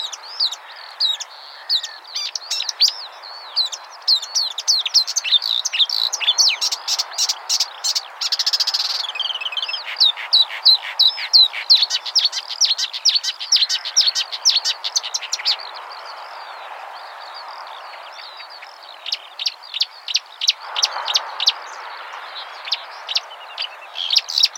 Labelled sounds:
Marsh Warbler (Acrocephalus palustris)
- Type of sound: song